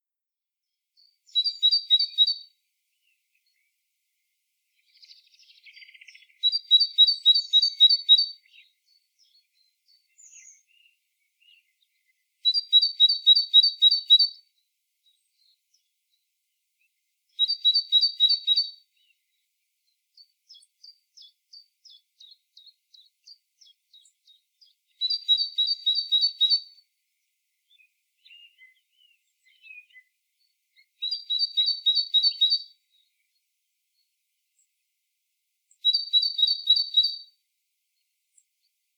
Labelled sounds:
Great Tit (Parus major)
- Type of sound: song
- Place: Albé, Bas-Rhin, Alsace, France
- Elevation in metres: 340
- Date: 2015-04-06 14:48